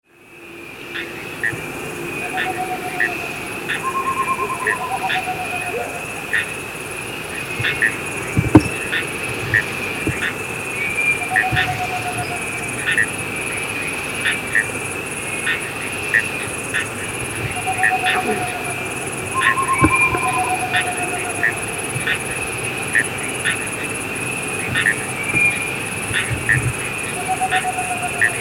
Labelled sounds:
White-throated Screech Owl (Megascops albogularis)
- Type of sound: duet
- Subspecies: albogularis
- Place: Loja: Cajanuma, Ecuador
- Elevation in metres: 2650
- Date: 1996-12-30 19:30